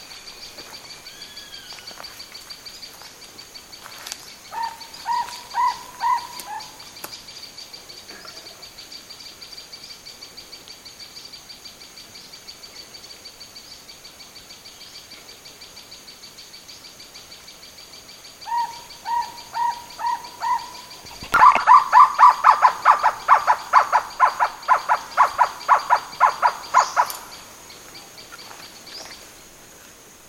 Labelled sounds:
Jungle Owlet (Glaucidium radiatum)
- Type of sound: call
- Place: Tansa, Thane, Maharashtra, India
- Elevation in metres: 90
- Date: 2016-01-23 16:30